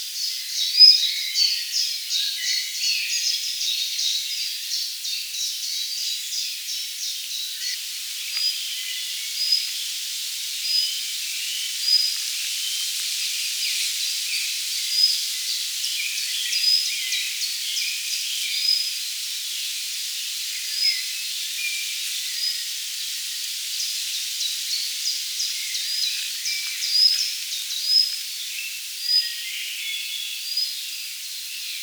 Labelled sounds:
Collared Flycatcher (Ficedula albicollis)
- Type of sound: alarm call